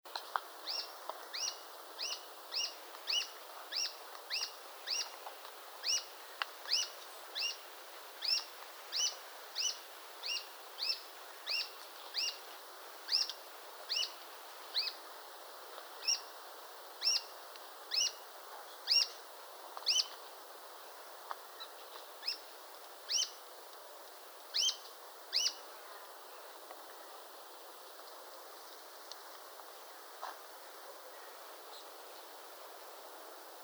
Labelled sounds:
Olivaceous Woodcreeper (Sittasomus griseicapillus)
- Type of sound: call
- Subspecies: sylviellus
- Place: Horto Florestal, Cantareira, Sao Paulo city, Sao Paulo state, Brazil
- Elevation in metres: 830
- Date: 2007-10-06 13:00
- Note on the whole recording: Natural calls, first single note series, then rattle (second, closer example is cut off at start). One of pair in small flock with Basileuterus, in understory